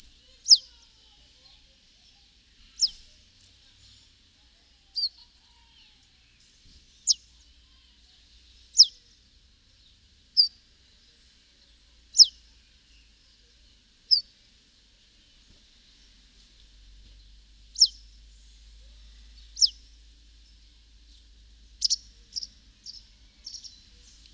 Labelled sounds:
White Wagtail (Motacilla alba)
- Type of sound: call
- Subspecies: alba
- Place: Ille-sur-Têt, Pyrénées-Orientales, Occitanie, France
- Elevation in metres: 140
- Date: 2017-05-26 18:52